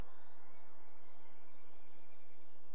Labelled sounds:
Merlin (Falco columbarius)
- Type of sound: alarm call, call
- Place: Division No. 10, Subd. C (near Happy Valley-Goose Bay), Division No. 10, Newfoundland and Labrador, Canada
- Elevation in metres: 20
- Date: 2017-05-29 04:00
- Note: Merlin calling, crying call